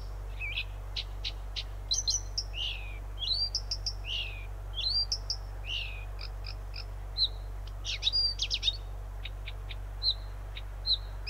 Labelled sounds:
Blyth's Reed Warbler (Acrocephalus dumetorum)